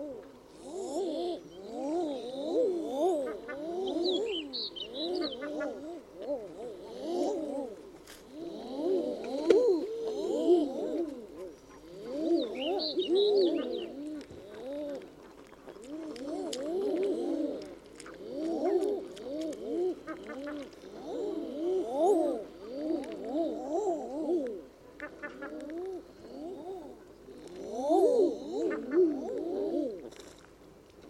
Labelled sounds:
Common Eider (Somateria mollissima)